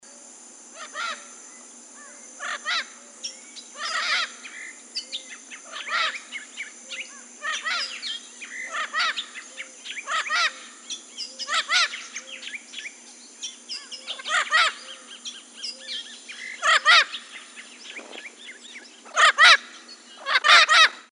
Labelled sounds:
Festive Amazon (Amazona festiva)
- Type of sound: flight call
- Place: Careiro da Várzea, AM. Road from ferry, Brazil
- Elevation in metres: 10
- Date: 1998-12-23 07:50
- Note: Start of road to Careiro. Single pair